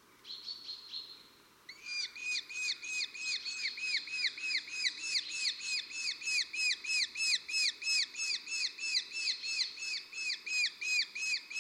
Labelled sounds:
Eurasian Hobby (Falco subbuteo)
- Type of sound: begging call